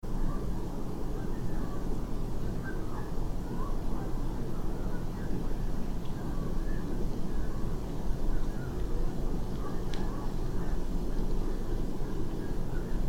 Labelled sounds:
Canada Goose (Branta canadensis)
- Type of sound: nocturnal flight call
- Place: Pihlajamäki, Helsinki, Uusimaa, Finland
- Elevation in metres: 40
- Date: 2023-11-03 03:06